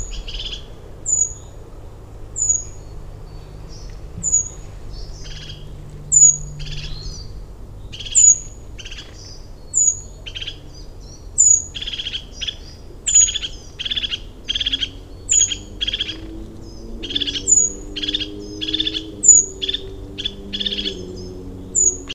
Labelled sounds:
European Crested Tit (Lophophanes cristatus)
- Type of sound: alarm call